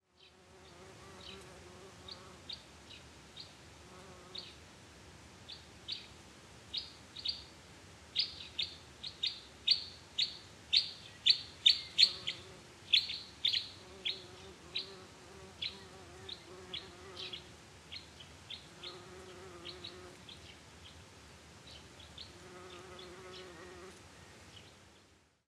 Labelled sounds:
Red Crossbill (Loxia curvirostra)
- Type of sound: flight call
- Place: Kåddis, Umeå, Västerbottens län, Sweden
- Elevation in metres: 60
- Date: 2023-07-14 05:00
- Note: SNR 41dB (ISO/ITU). Call type N4/C